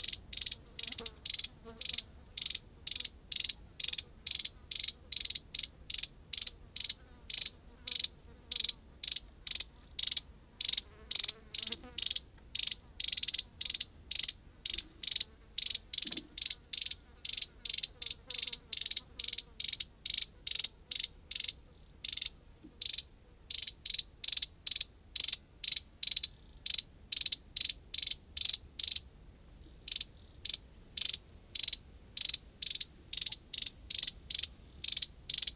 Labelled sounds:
Long-billed Crombec (Sylvietta rufescens)
- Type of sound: call